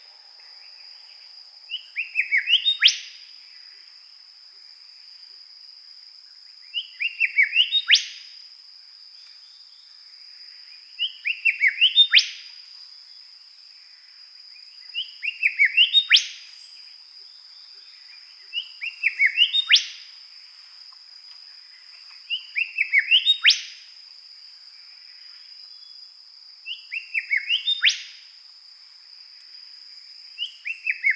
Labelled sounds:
Fiji Whistler (Pachycephala vitiensis)
- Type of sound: song
- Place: Cakaudrove, Northern Division, Fiji
- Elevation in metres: 280
- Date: 2017-07-29 06:53